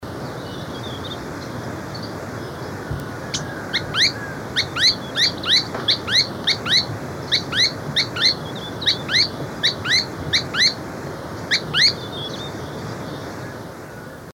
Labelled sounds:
Azara's Spinetail (Synallaxis azarae)
- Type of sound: song
- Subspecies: media
- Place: Pichincha: Tandayapa ridge 3 km SSW Tandayapa, Ecuador
- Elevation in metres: 2250
- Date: 1997-12-05 18:08